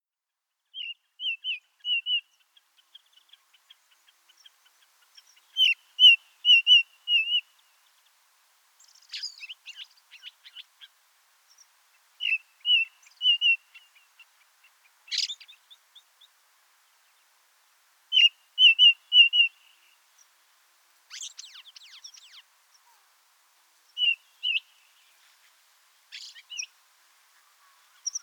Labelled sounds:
Ring Ouzel (Turdus torquatus)
- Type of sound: song
- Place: Træna, Nordland, Norway
- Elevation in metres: 0
- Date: 2015-05-21 10:30